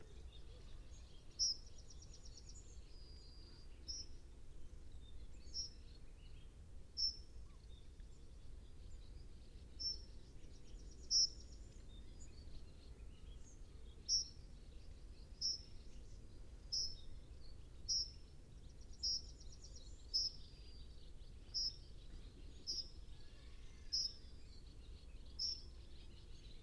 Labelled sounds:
Dunnock (Prunella modularis)
- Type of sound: call
- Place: Ryedale District (near West Heslerton), North Yorkshire, England, United Kingdom
- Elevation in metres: 170
- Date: 2017-08-02 07:28